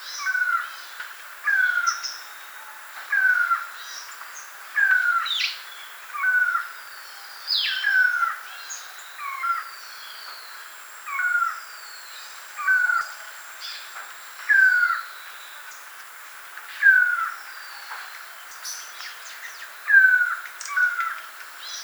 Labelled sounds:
Black-crowned Antshrike (Thamnophilus atrinucha)
- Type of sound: call